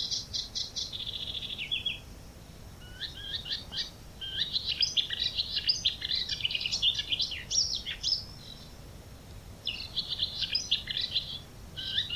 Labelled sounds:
Marsh Warbler (Acrocephalus palustris)
- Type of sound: song